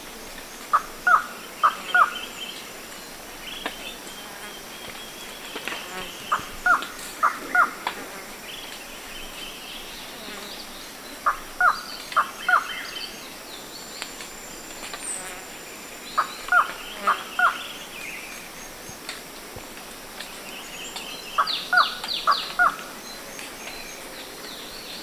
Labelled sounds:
Manu Antbird (Cercomacra manu)
- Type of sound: song